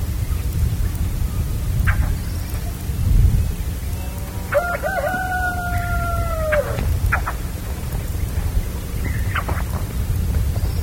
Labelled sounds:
Bicolored Wren (Campylorhynchus griseus)
- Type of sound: song